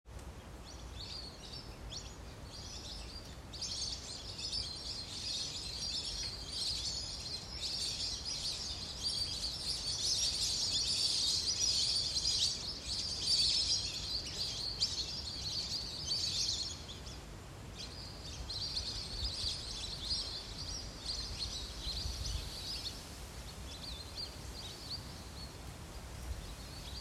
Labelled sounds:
Lesser Whistling Duck (Dendrocygna javanica)
- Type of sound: flight call
- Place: Haiwei Wetland Park, Hainan, China
- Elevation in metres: 0
- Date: 2022-02-19 14:04
- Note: A flock of about a hundred ducks flying around some shaded pond areas where they feed and roost, giving gregarious noisy calls that sounded like brief high-pitched whistles